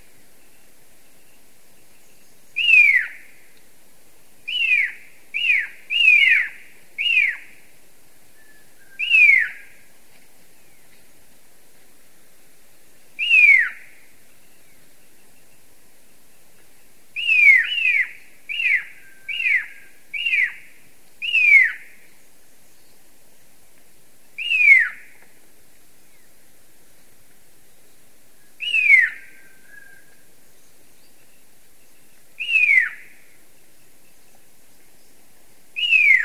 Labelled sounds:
Ocellated Tapaculo (Acropternis orthonyx)
- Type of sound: call